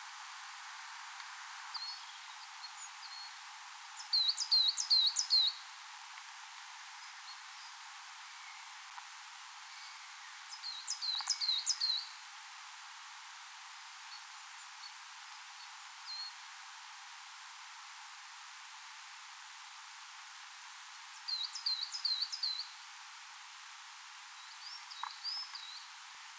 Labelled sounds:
Coal Tit (Periparus ater)
- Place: Valle de Lecrín (near Venta del Fraile), Granada, Andalucía, Spain
- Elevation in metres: 1200
- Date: 2022-08-02 10:30